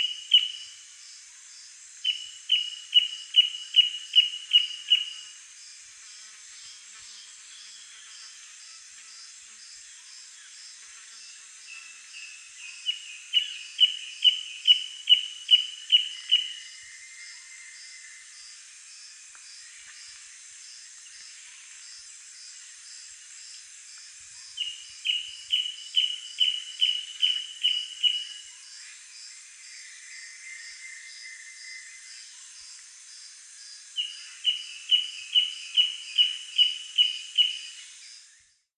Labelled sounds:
Bamboo Antshrike (Cymbilaimus sanctaemariae)
- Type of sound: song